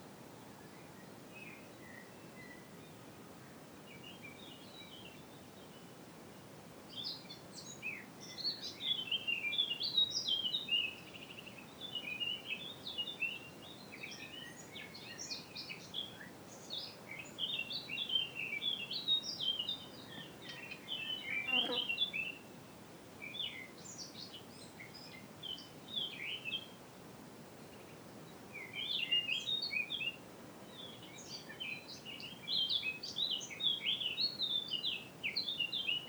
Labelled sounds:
Eurasian Blackcap (Sylvia atricapilla)